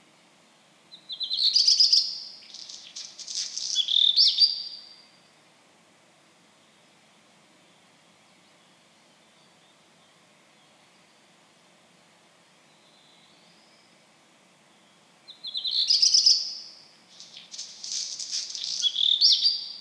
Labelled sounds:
Black Redstart (Phoenicurus ochruros)
- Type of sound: nocturnal flight call